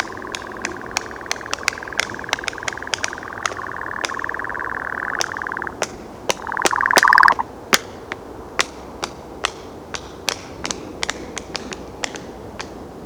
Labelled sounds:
European Nightjar (Caprimulgus europaeus)